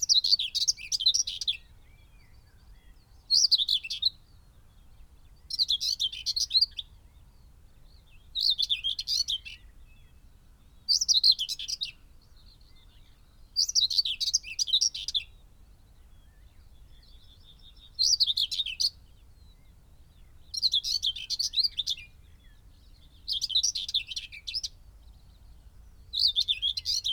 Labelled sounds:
Common Whitethroat (Curruca communis)
- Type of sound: song